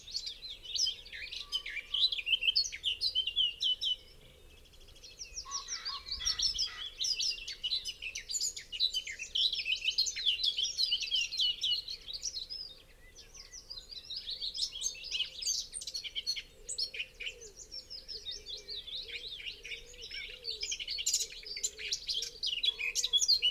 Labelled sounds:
Eurasian Blackcap (Sylvia atricapilla)
- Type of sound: song
- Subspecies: atricapilla
- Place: Ryedale District (near West Lutton), North Yorkshire, England, United Kingdom
- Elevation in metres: 100
- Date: 2019-04-21 05:57
- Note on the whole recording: Blackcap song ... not filtered ... lavalier mics clipped to twigs ... background noise ... taken from extended recording